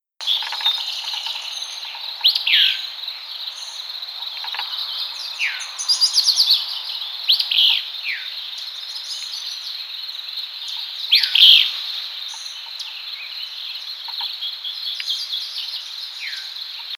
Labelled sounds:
Willow Flycatcher (Empidonax traillii)
- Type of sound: song
- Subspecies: extimus
- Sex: male
- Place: Pahranagat National Wildlife Refuge, Lincoln County, Nevada, United States
- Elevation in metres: 1000
- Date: 2009-06-04 07:00
- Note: Same recording as Veery XC292296. Amplification, low and high pass filters used in Audacity